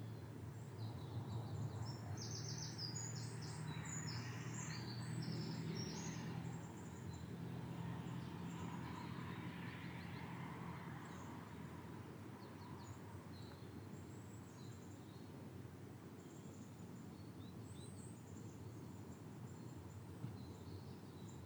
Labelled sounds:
Eurasian Blue Tit (Cyanistes caeruleus)
- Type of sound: call